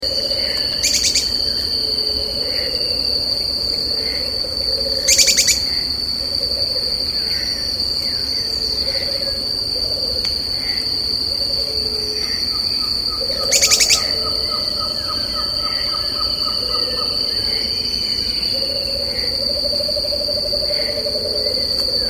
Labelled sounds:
White-throated Spadebill (Platyrinchus mystaceus)
- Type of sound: call
- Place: Campo Mourão, estado do Paraná., Brazil
- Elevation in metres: 500
- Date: 2016-10-23 07:00